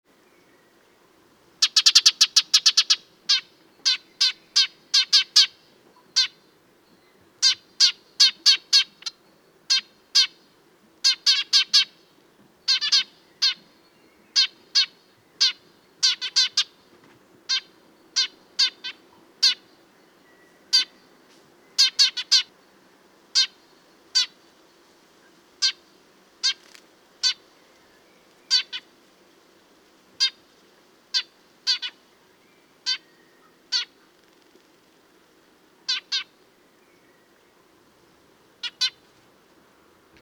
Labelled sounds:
Eurasian Tree Sparrow (Passer montanus)
- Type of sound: alarm call
- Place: Källedalen, Fröstorp, Tibro, Västergötland, Sweden
- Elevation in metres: 140
- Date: 2011-07-02 21:27